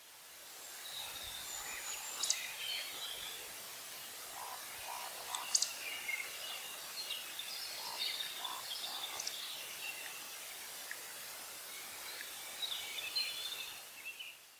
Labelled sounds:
Eurasian Woodcock (Scolopax rusticola)
- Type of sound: song
- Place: Haut-Jura, Gex, Ain, France
- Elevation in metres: 1400
- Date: 2014-06-06 22:00